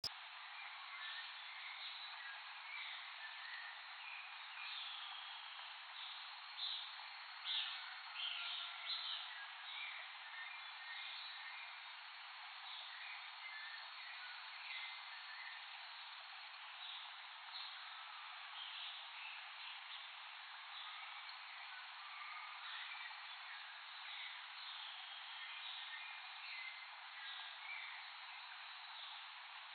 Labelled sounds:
Plumbeous-backed Thrush (Turdus reevei)
- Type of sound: song
- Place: Loja, Ecuador
- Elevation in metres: 480
- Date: 2014-04-15 10:30